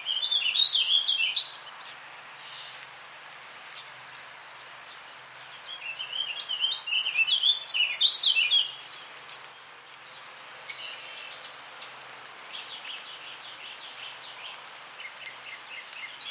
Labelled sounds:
Warbling Vireo (Vireo gilvus)
- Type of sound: song